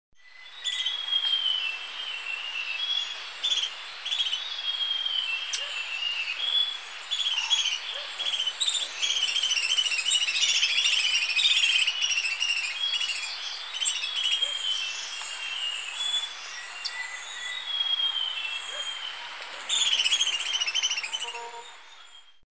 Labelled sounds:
White-booted Racket-tail (Ocreatus underwoodii)
- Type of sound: call
- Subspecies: melanantherus
- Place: Pichincha: Tandayapa ridge 3 km SSW Tandayapa, Ecuador
- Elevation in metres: 1900